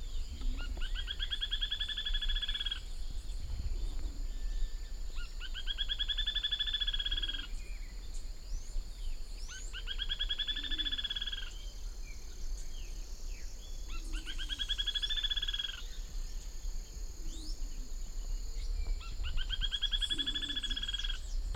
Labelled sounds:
Cinereous-breasted Spinetail (Synallaxis hypospodia)
- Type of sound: song